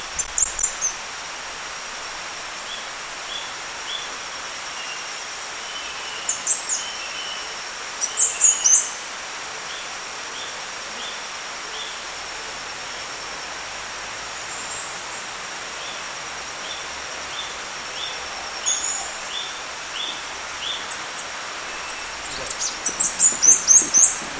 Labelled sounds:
Crimson Sunbird (Aethopyga siparaja)
- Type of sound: call, song
- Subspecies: flavostriata
- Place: Lolayan, Bolaang Mongondow, North Sulawesi, Indonesia
- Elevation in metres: 300
- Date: 2013-09-23 11:00